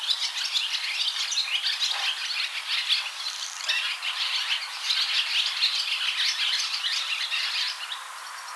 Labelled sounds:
Barn Swallow (Hirundo rustica)
- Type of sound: call, song
- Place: Xochimilco (near Ciudad de México), Ciudad de México, Mexico
- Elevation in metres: 2300
- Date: 2019-10-06 08:30
- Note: Moto G5 Plus con App Recforge ll